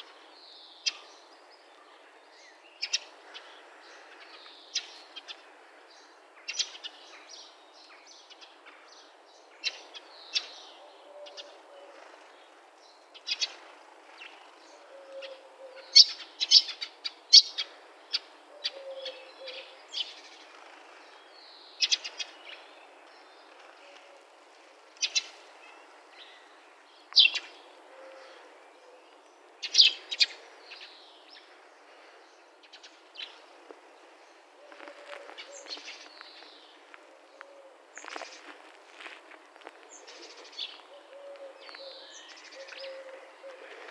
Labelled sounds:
Eurasian Tree Sparrow (Passer montanus)